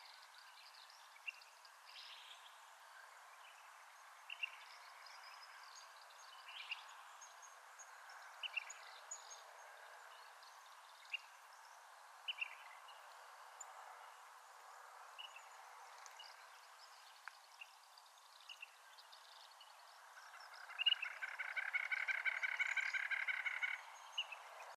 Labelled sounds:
Cactus Wren (Campylorhynchus brunneicapillus)
- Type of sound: song